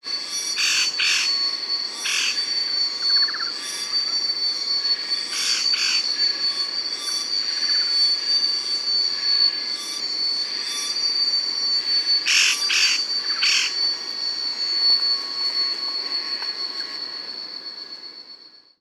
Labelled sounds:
Penan Bulbul (Alophoixus ruficrissus)
- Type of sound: call
- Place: Mount Kinabalu, Sabah, Borneo, Malaysia
- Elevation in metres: 3600
- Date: 2014-01-06 09:15